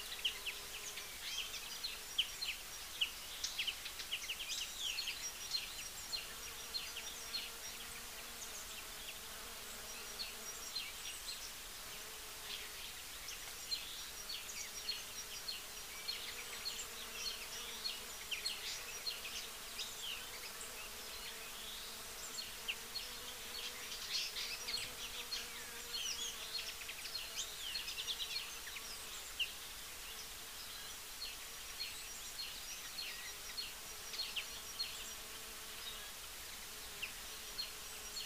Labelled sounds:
Common Linnet (Linaria cannabina)